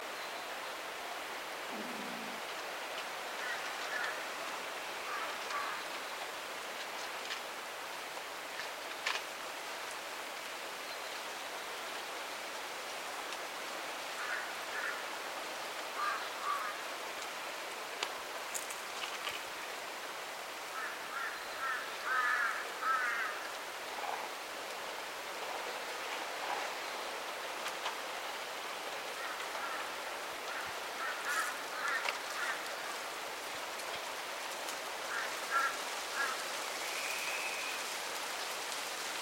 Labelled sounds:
Torresian Crow (Corvus orru)
- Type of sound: call
- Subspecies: latirostris
- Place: Mt Waiwuli near Letwurung, East Babar, Maluku Barat Daya, Maluku, Indonesia
- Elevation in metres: 300
- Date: 2011-08-11 09:00